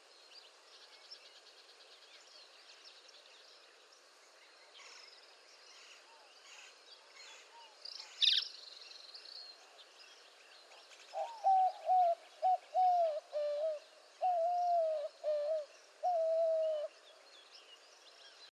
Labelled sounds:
White-winged Dove (Zenaida asiatica)
- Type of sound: song